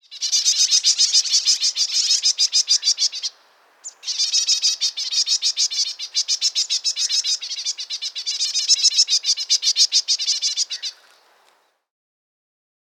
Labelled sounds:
Roberts's Warbler (Oreophilais robertsi)
- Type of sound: call
- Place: Rhodes Lnyanga National Park, Nyanga, Manicaland, Zimbabwe
- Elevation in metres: 1900
- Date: 1995-04-17 07:00
- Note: small flock in undergrowth